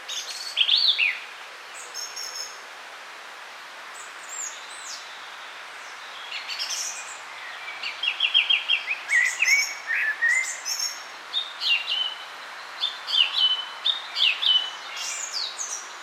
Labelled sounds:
Song Thrush (Turdus philomelos)
- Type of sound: song